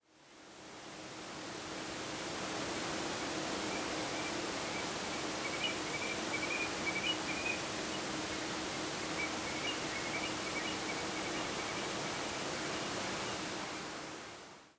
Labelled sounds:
Eurasian Stone-curlew (Burhinus oedicnemus)
- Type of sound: nocturnal flight call
- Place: Santa Maria, Mato Santo Espírito(near Tavira), Tavira, Faro, Portugal
- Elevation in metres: 30
- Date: 2020-04-08 01:49